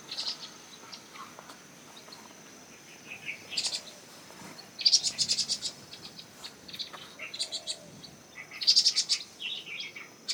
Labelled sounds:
Vinous-throated Parrotbill (Sinosuthora webbiana)